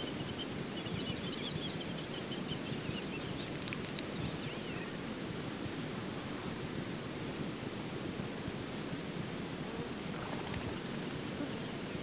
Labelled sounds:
Great Snipe (Gallinago media)
- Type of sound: song